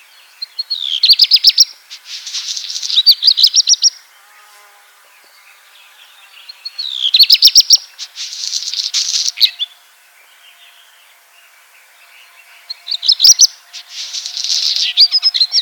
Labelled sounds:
Black Redstart (Phoenicurus ochruros)
- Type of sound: song